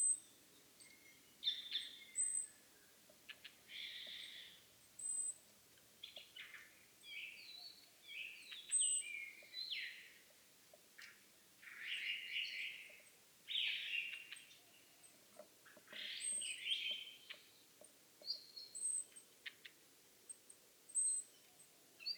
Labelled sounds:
Goldcrest (Regulus regulus)
- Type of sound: call